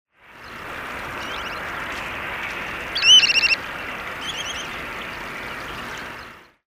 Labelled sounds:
Western Sandpiper (Calidris mauri)
- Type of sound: call
- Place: Poe Road, Salton Sea, Imperial County, California, United States
- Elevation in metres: -70
- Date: 2015-04-28 11:09